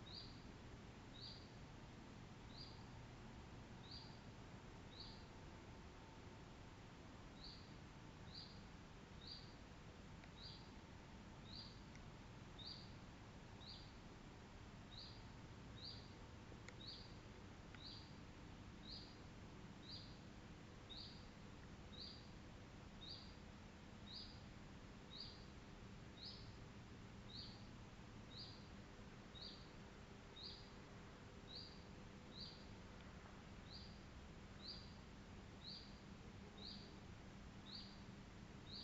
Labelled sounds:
Common Chiffchaff (Phylloscopus collybita)
- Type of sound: call